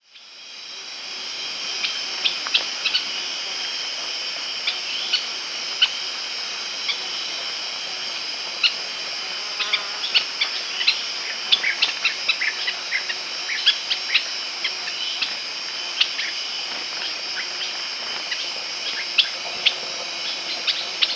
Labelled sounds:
Chestnut-crested Yuhina (Staphida everetti)
- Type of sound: call
- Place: Kubah National Park, Summit Observation Tower Area, Sarawak, Malaysia
- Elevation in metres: 750
- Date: 2018-06-26 13:00